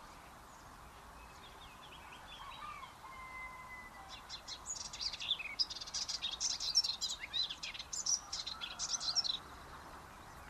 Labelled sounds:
Melodious Warbler (Hippolais polyglotta)
- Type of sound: song